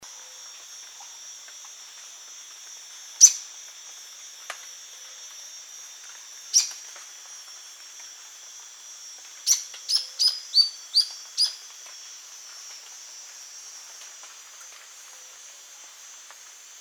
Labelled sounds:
Black-tailed Leaftosser (Sclerurus caudacutus)
- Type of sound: call
- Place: Yasuni NP at Parakeet Lick, Orellana, Ecuador
- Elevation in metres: 250
- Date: 2012-02-07 11:35
- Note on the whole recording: Agitated response to playback from a pair that was flying around in moderate understory with vine tangles at edge of a treefall